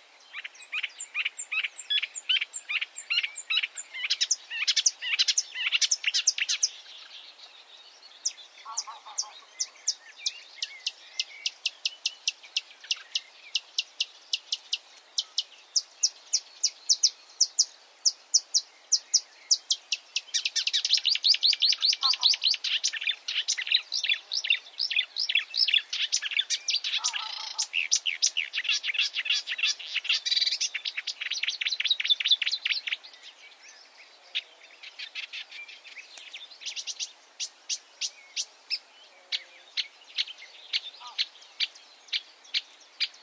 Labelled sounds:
Marsh Warbler (Acrocephalus palustris)
- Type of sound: song